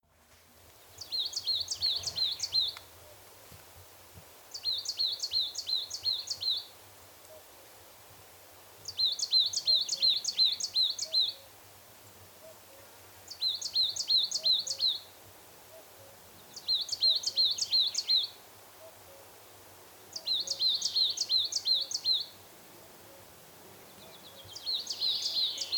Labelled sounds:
Coal Tit (Periparus ater)
- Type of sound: song
- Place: Montagna dei Fiori, AP, Italy
- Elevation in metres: 1100
- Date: 2017-04-23 10:00